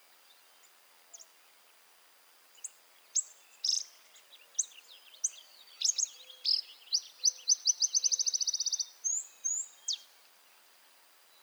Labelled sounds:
Botteri's Sparrow (Peucaea botterii)
- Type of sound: song